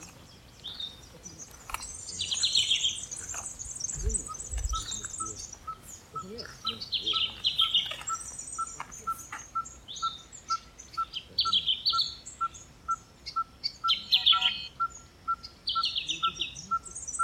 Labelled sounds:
Red-fronted Tinkerbird (Pogoniulus pusillus)
- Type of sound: call
- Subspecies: pusillus
- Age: adult
- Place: Ray Nkonyeni Local Municipality, Ugu District Municipality, KwaZulu-Natal, South Africa
- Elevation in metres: 300
- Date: 2020-10-17 08:30